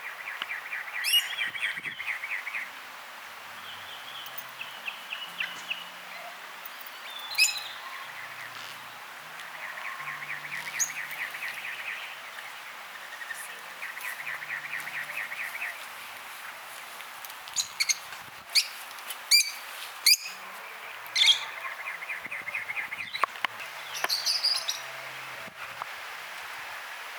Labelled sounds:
Rosy-faced Lovebird (Agapornis roseicollis)
- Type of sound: call